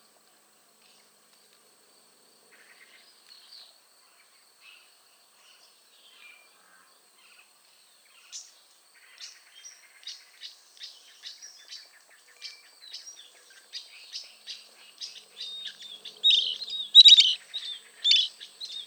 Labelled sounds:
Northern Beardless Tyrannulet (Camptostoma imberbe)
- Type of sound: call